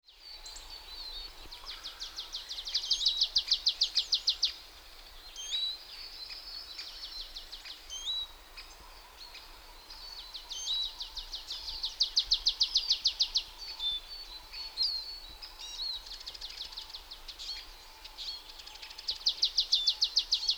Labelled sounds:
Marsh Tit (Poecile palustris)
- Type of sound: call, song
- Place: Gmina Iłowo-Osada (near Iłowo-Osada), Działdowo County, Warmian-Masurian Voivodeship, Poland
- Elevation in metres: 160
- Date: 2017-04-08 08:30
- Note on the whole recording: Three males